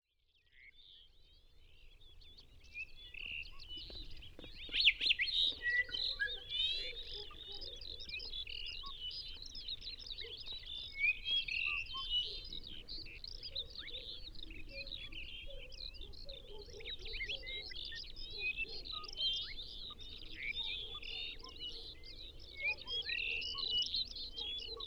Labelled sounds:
Dupont's Lark (Chersophilus duponti)
- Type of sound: song
- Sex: male
- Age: adult
- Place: Tierra de Sepúlveda (near Carrascal del Río), Segovia, Castilla y León, Spain
- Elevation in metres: 1000
- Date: 2023-05-18 06:00
- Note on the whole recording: Singing from the air at dawn. The sound of the wings is heard ("wing clapping")